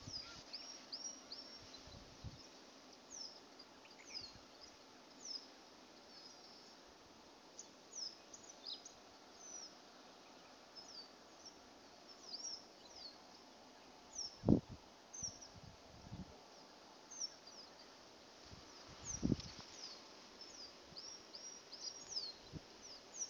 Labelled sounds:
Red Avadavat (Amandava amandava)
- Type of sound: call